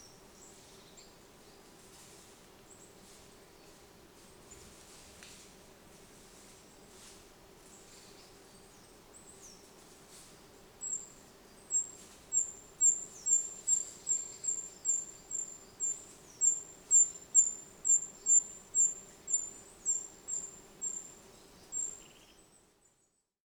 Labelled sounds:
Eurasian Treecreeper (Certhia familiaris)
- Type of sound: call